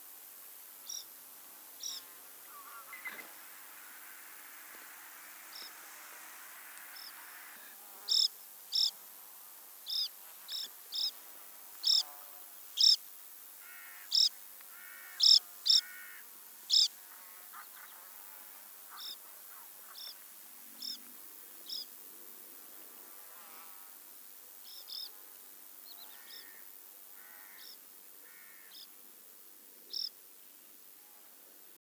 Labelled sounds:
Sand Martin (Riparia riparia)